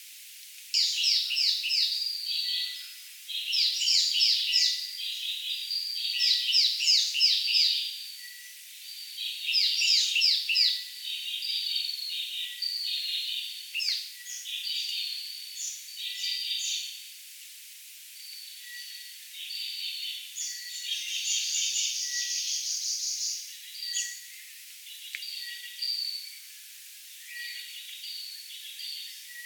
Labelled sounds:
Red-capped Forest Warbler (Artisornis metopias)